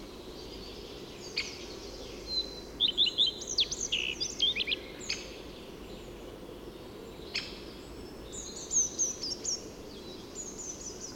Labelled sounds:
Common Redstart (Phoenicurus phoenicurus)
- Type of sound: song